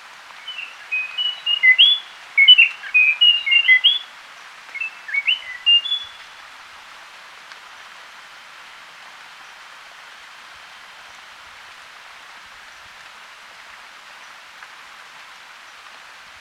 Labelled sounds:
Munchique Wood Wren (Henicorhina negreti)
- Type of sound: song